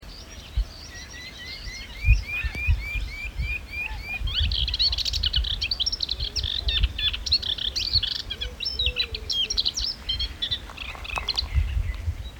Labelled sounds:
Moustached Warbler (Acrocephalus melanopogon)
- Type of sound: song
- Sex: male
- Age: adult
- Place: Heorhiivka, Velykonovosilkivs'kyi district, Donets'ka oblast, Ukraine
- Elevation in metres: 120
- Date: 2021-06-23 13:30